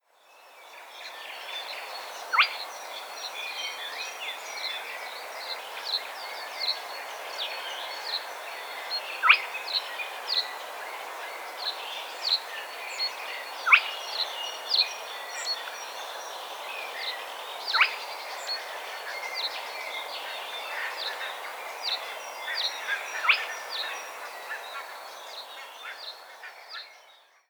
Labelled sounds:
Spotted Crake (Porzana porzana)
- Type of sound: song
- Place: Viikki-Vanhankaupunginlahti, Helsinki, Uusimaa, Finland
- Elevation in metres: 0
- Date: 2020-05-08 04:30
- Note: Shorted and louder version of XC561671